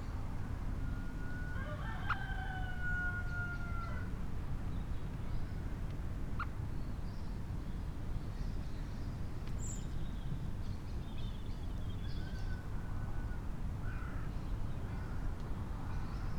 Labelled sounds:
Common Blackbird (Turdus merula)
- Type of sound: call